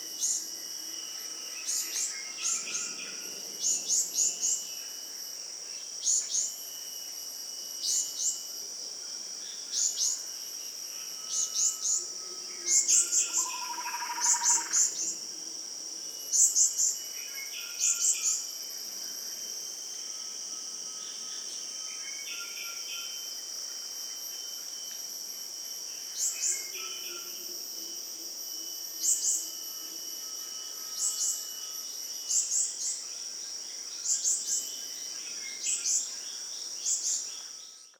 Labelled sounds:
Crimson-breasted Flowerpecker (Prionochilus percussus)
- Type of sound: call
- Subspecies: ignicapilla
- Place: Hulu Langat District (near Hulu Langat), Selangor, Malaysia
- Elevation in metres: 380
- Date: 2023-12-28 09:00